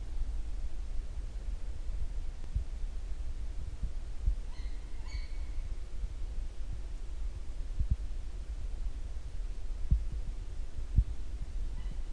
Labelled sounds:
Tawny Owl (Strix aluco)
- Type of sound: call